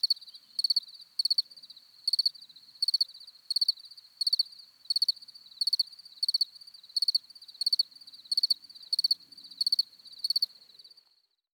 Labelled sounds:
Field Cricket (Gryllus campestris)
- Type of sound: calling song